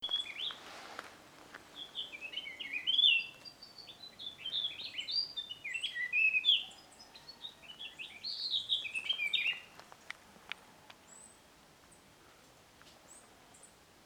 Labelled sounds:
Russet-crowned Warbler (Myiothlypis coronata)
- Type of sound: song
- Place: Mirador Cerro Verde, Santa Elena, Colombia
- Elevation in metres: 2700
- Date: 2017-09-11 07:00